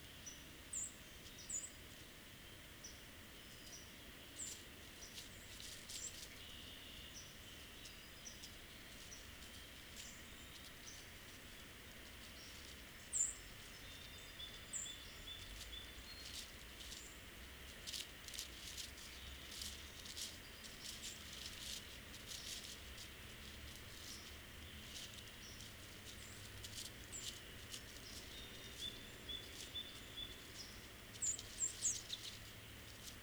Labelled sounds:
White-throated Sparrow (Zonotrichia albicollis)
- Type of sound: flight call
- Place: Bethayres (near Bryn Athyn), Montgomery County, Pennsylvania, United States
- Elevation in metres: 40
- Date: 2023-02-22 07:27